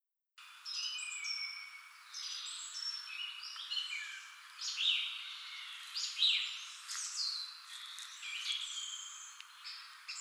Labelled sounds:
Song Thrush (Turdus philomelos)
- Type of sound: song